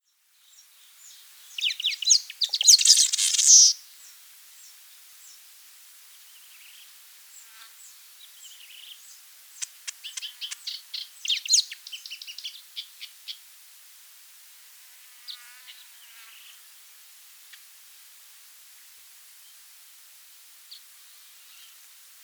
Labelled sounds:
Southern Masked Weaver (Ploceus velatus)
- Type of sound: song
- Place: Skitterykloof, South Africa
- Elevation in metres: 550
- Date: 2015-10-24 11:00